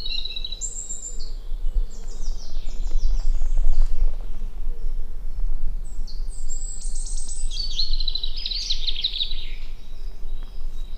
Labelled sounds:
European Robin (Erithacus rubecula)
- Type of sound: song